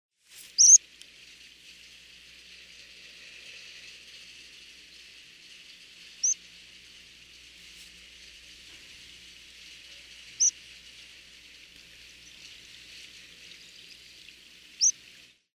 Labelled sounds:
Water Pipit (Anthus spinoletta)
- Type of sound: call, flight call
- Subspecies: spinoletta
- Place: Vysoké Tatry, Poprad District, Prešov Region, Slovakia
- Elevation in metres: 2100
- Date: 2017-05-06 14:00